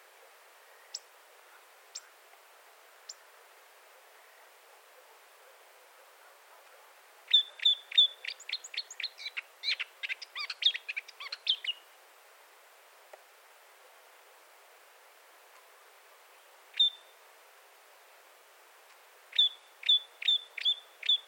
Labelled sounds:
Marsh Warbler (Acrocephalus palustris)
- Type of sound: song